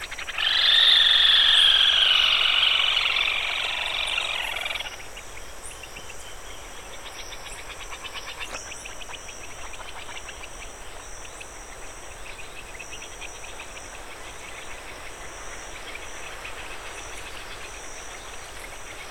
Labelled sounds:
Rufous-sided Crake (Laterallus melanophaius)
- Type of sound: song